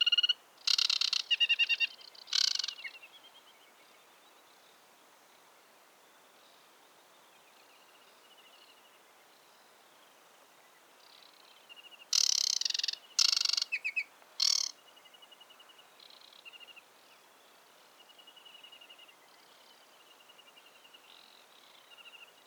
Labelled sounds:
Aquatic Warbler (Acrocephalus paludicola)
- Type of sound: song